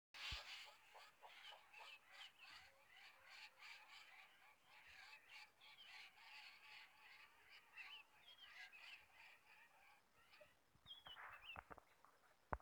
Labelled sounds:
Ashy Starling (Lamprotornis unicolor)
- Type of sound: call
- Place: Oliver's camp, Tarangire NP, Tanzania
- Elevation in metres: 1100
- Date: 2019-02-09 11:03